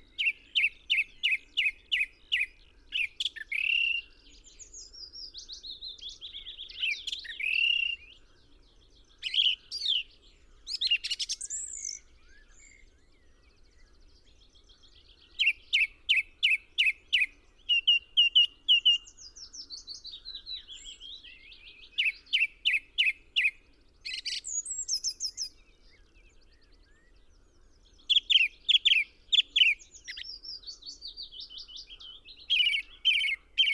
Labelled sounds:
Song Thrush (Turdus philomelos)
- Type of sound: song